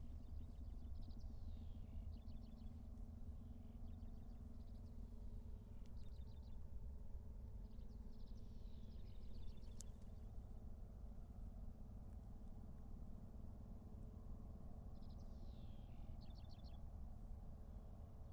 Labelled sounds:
Puna Pipit (Anthus brevirostris)
- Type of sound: song